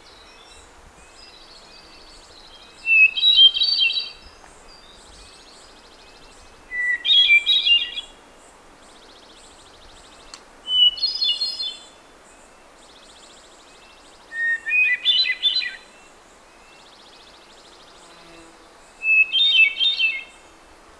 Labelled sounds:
Hermit Thrush (Catharus guttatus)
- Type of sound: song